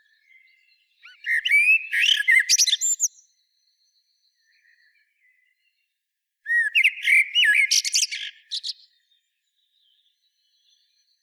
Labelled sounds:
Common Blackbird (Turdus merula)
- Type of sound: song